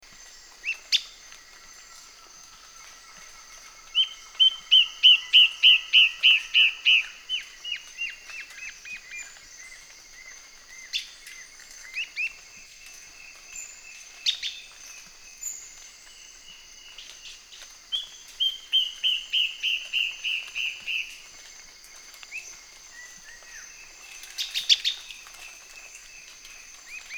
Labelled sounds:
Yellow-browed Antbird (Hypocnemis hypoxantha)
- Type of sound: call, song
- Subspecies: hypoxantha
- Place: Mitu, Vaupes, Colombia
- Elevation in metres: 190
- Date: 2011-06-10 08:20
- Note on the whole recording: song and call in response to playback